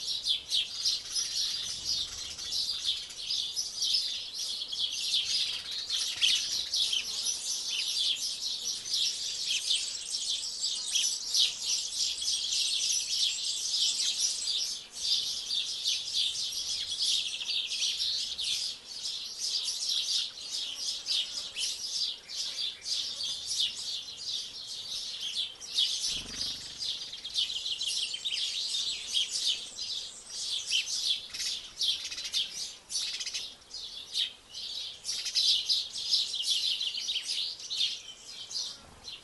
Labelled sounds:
House Sparrow (Passer domesticus)